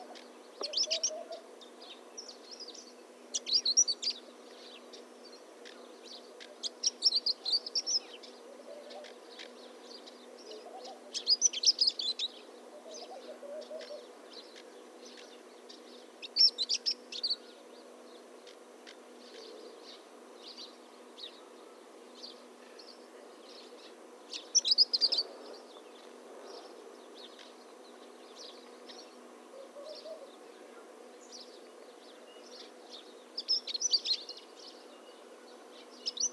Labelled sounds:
Plain Leaf Warbler (Phylloscopus neglectus)
- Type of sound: song
- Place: Ash Sharqiyah North Governorate, Oman
- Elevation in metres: 260
- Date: 2021-11-16 07:30